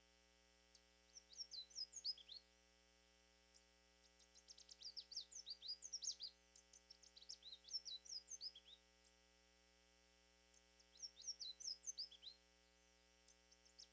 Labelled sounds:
Canada Warbler (Cardellina canadensis)
- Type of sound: song